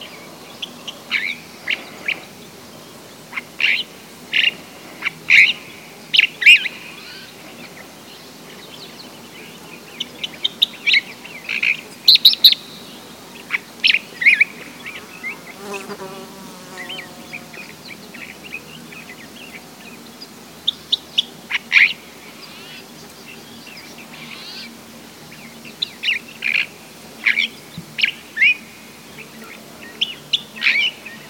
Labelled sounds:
California Thrasher (Toxostoma redivivum)
- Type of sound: song